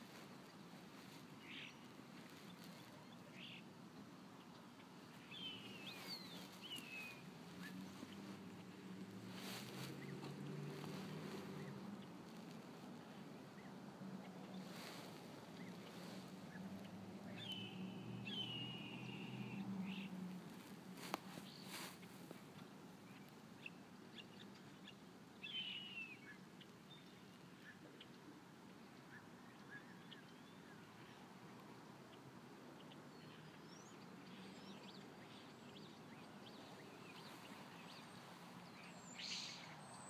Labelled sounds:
Common Starling (Sturnus vulgaris)